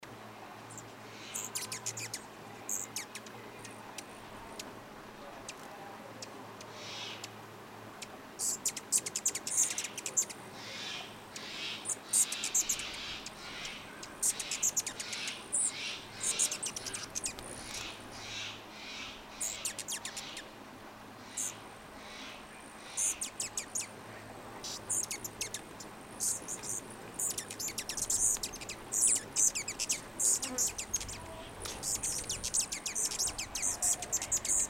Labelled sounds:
Rufous Hummingbird (Selasphorus rufus)
- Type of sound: song
- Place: Greer, Apache County, Arizona, United States
- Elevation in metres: 2800
- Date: 2018-08-05 13:30